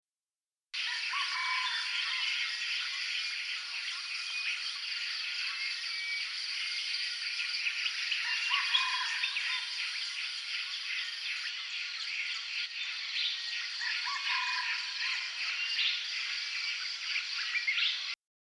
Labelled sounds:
Red Junglefowl (Gallus gallus)
- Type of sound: song
- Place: Bumbun Cegar Anjing, Jerantut District (near Kuala Tahan), Pahang, Malaysia
- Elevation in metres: 80
- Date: 2005-03-01 07:15